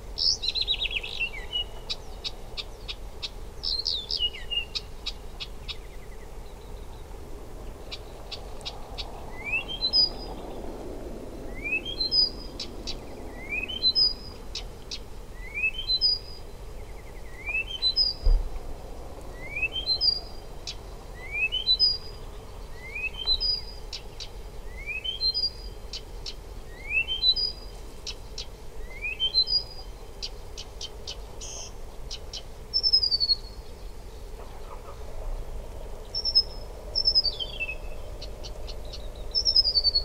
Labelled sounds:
Blyth's Reed Warbler (Acrocephalus dumetorum)